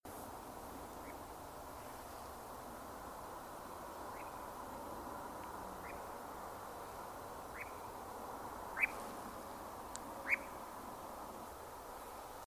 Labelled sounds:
European Nightjar (Caprimulgus europaeus)
- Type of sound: call, flight call
- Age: adult
- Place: Great Britain (near Chobham), Surrey, England, United Kingdom
- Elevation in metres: 40
- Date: 2020-06-02 22:26
- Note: Amplified slightly. Calling in flight over heathland. Recorded using Tascam DR-05x recorder